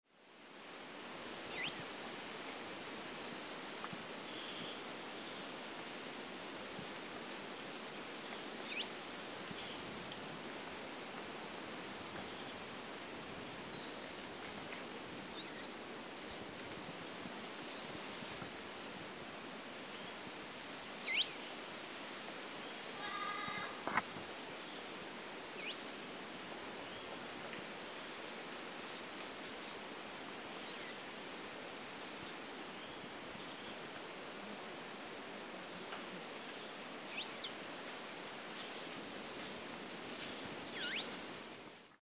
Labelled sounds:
Blue-grey Tanager (Thraupis episcopus)
- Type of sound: call
- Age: adult
- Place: Reserva Natural La Ceiba (Zapotillo - Loja) Balsa Real, Ecuador
- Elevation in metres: 460
- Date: 2019-03-15 08:30